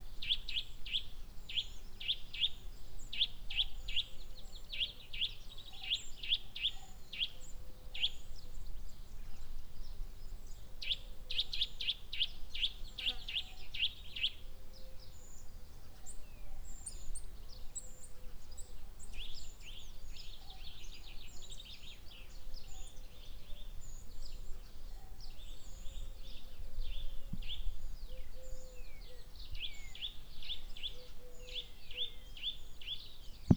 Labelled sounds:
Eurasian Nuthatch (Sitta europaea)
- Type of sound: call
- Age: adult
- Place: Montados de Foros da Tojeira, Portugal
- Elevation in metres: 170
- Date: 2022-06-11 07:55